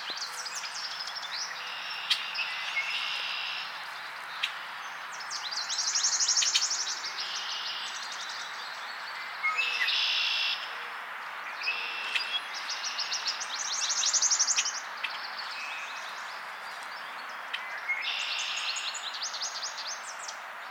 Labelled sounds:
Red-winged Blackbird (Agelaius phoeniceus)